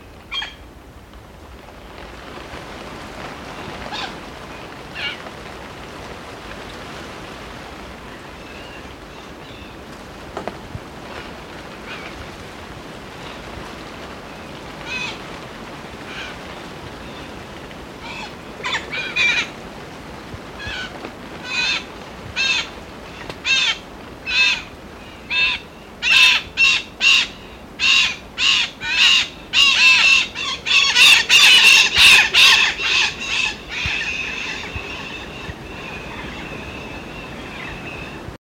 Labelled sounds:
Golden-plumed Parakeet (Leptosittaca branickii)
- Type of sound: call